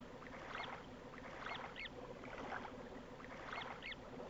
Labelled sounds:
Little Ringed Plover (Charadrius dubius)
- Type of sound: call
- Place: Cheboksary, gorod Cheboksary, Chuvashia, Russian Federation
- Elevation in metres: 80
- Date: 2013-08-17 09:00